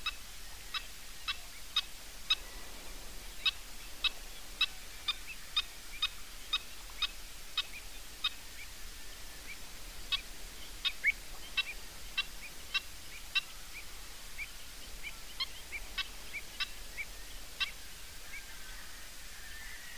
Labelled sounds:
Black-winged Stilt (Himantopus himantopus)
- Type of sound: call